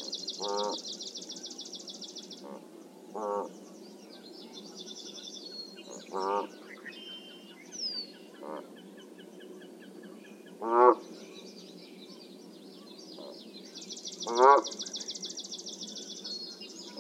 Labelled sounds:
Canada Goose (Branta canadensis)